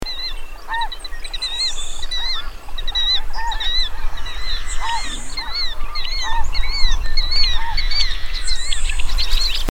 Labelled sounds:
Killdeer (Charadrius vociferus)
- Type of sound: call
- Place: 3 km south of Fishing Lake, SK, Canada
- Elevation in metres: 3
- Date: 2013-05-19 07:26